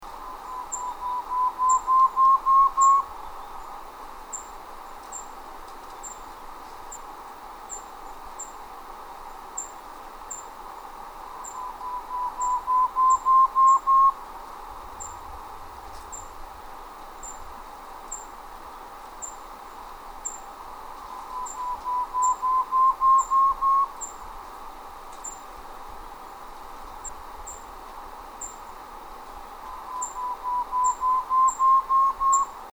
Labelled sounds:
Tepui Antpitta (Myrmothera simplex)
- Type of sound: song
- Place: La Gran Sabana, Bolívar, Venezuela
- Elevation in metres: 2000
- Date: 2017-02-03 09:00